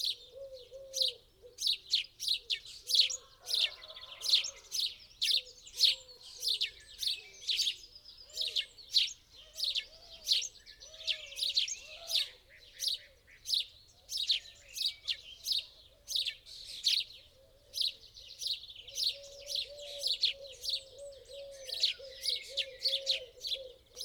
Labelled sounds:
House Sparrow (Passer domesticus)
- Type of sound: call
- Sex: female, male
- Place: Ryedale District (near Helperthorpe), North Yorkshire, England, United Kingdom
- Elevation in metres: 80
- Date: 2013-06-06 05:05
- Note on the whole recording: House sparrow soundscape ... not filtered ... open lavalier mics on clothes pegs attached to bush ... and chickens ... sparrowhawk flies through 1:35